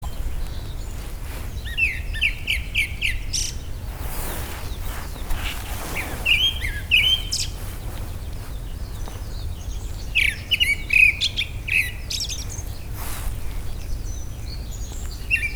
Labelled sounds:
Grey-backed Thrush (Turdus hortulorum)
- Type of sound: song
- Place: Yasnoye, gorod Artem, Primorskiy kray, Russian Federation
- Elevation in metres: 20
- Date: 2015-04-22 06:30